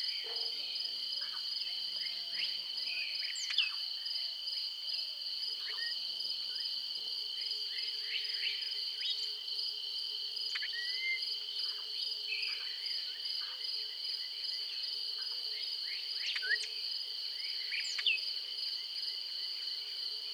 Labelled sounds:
Hooded Oriole (Icterus cucullatus)